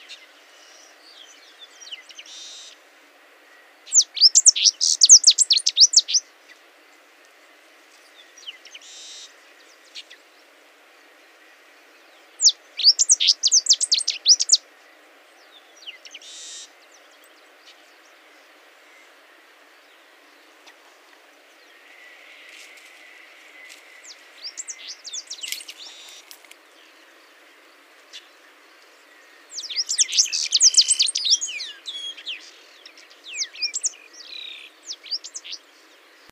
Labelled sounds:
Chestnut-throated Seedeater (Sporophila telasco)
- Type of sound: song